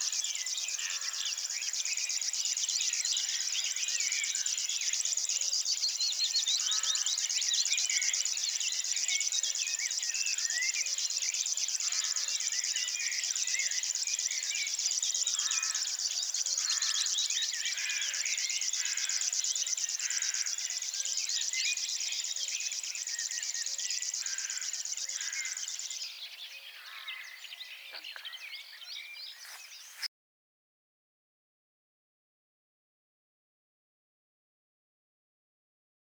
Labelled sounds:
River Warbler (Locustella fluviatilis)
- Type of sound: song